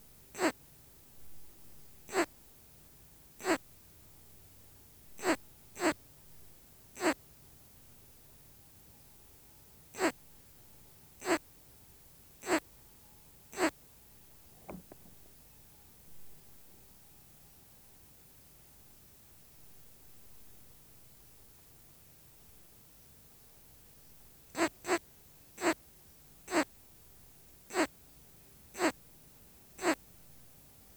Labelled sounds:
Poecilimon luschani
- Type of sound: calling song